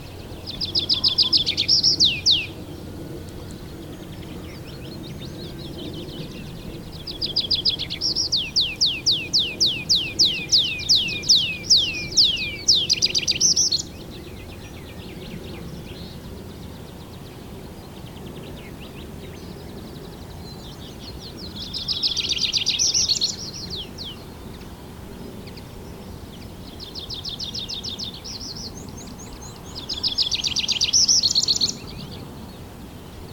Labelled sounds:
Tree Pipit (Anthus trivialis)
- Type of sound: song
- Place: Kalmthout, Antwerpen, Vlaanderen, Belgium
- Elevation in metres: 30
- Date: 2018-04-22 00:00